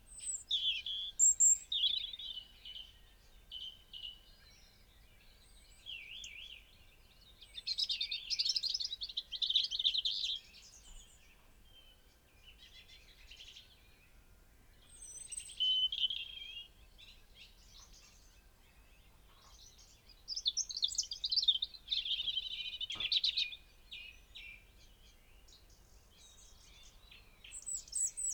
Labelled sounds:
European Robin (Erithacus rubecula)
- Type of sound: song